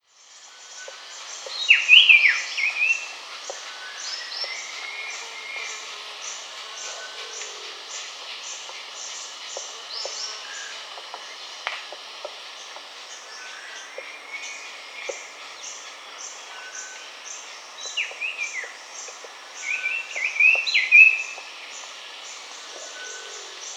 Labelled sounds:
Common Iora (Aegithina tiphia)
- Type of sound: song
- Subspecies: aequanimis
- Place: Napsan Road, Palawan, MIMAROPA, Philippines
- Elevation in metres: 380
- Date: 2024-03-18 08:51